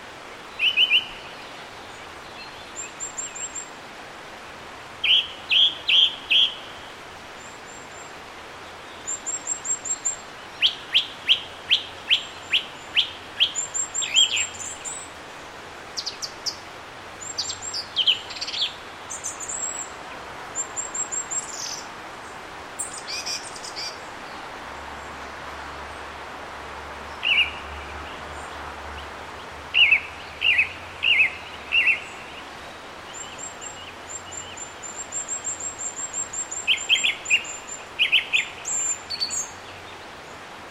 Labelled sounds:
Song Thrush (Turdus philomelos)
- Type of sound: song